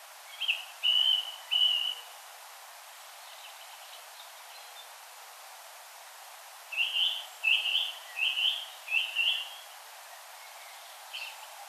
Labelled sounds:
Song Thrush (Turdus philomelos)
- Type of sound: song